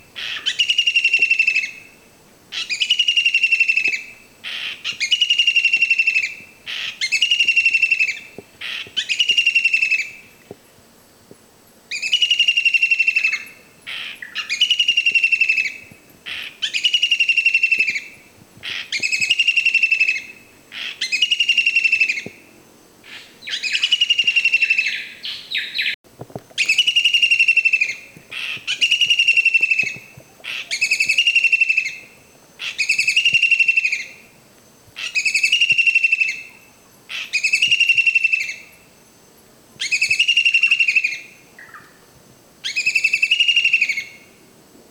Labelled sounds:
White-throated Kingfisher (Halcyon smyrnensis)
- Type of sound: song
- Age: adult
- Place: Porora, India
- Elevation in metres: 50
- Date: 2023-04-21 18:56
- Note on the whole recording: From a well-wooded area. Breeding song